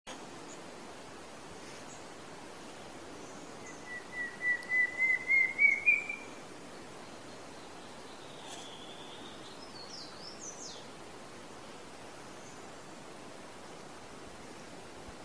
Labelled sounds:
Speckle-breasted Antpitta (Cryptopezus nattereri)
- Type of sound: call
- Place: Sitio água da rainha, São Francisco de Paula, RS, Brazil
- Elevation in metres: 800
- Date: 2012-09-15 09:23